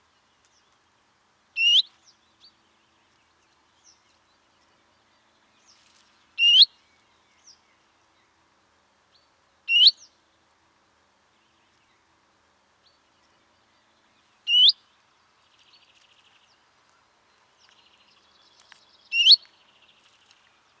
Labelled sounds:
Willow Warbler (Phylloscopus trochilus)
- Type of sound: call
- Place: Rødbyhavn, Denmark
- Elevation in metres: 0
- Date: 2009-05-02 08:48